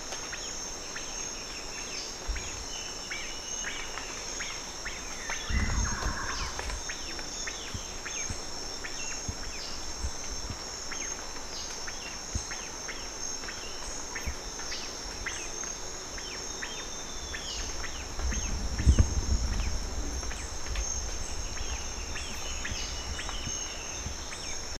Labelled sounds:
Red-throated Piping Guan (Pipile cujubi)
- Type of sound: call